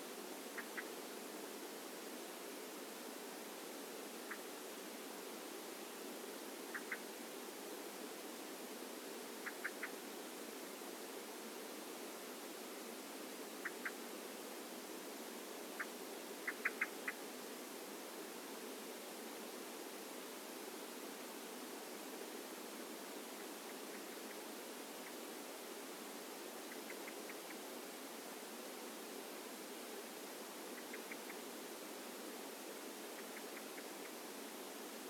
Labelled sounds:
Common Blackbird (Turdus merula)